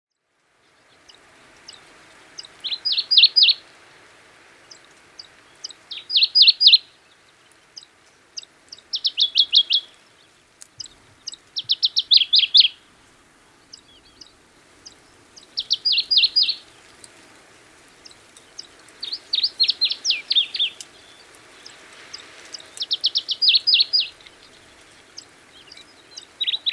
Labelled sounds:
Dusky Warbler (Phylloscopus fuscatus)
- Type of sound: song
- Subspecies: fuscatus
- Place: Shakhtyorskiy, Anadyrskiy rayon, Chukotskiy, Russian Federation
- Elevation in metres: 100
- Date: 2017-06-21 15:30